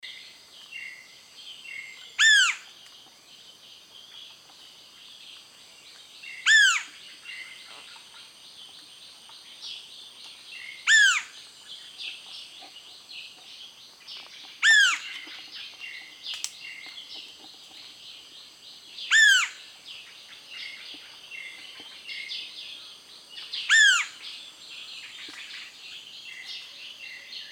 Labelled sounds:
Blue-winged Pitta (Pitta moluccensis)
- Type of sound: call
- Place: Baan Maka Chalet, near Kaeng Krachan NP, Phetchaburi, Thailand
- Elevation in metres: 140
- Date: 2019-07-30 7:45